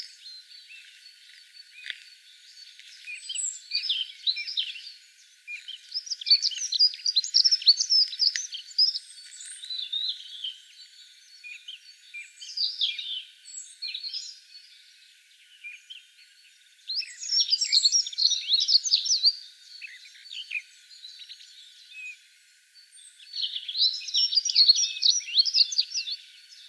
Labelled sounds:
Dunnock (Prunella modularis)
- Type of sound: song